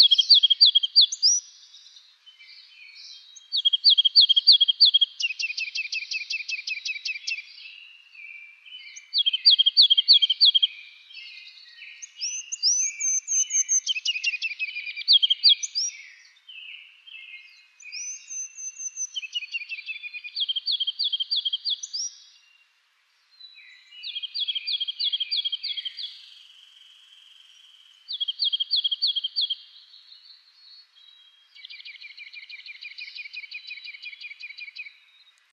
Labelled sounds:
Ruby-crowned Kinglet (Corthylio calendula)
- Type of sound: song